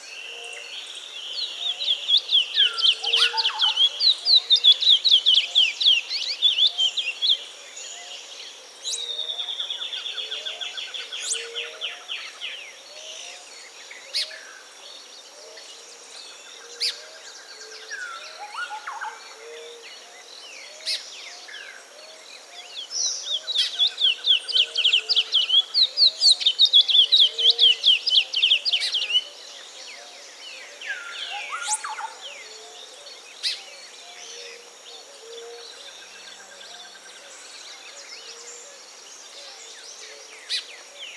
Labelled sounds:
Chestnut-bellied Seed Finch (Sporophila angolensis)
- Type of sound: song
- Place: Mana Dulce, Cundinamarca, Colombia
- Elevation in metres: 380
- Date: 2020-04-14 08:00